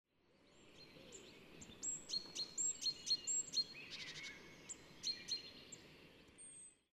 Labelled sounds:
Great Tit (Parus major)
- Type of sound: call
- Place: Knyszyn Forest (near Kopna Góra), Podlaskie, Poland
- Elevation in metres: 160
- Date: 2018-04-05 06:00
- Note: habitat: small river valley in temperate coniferous forest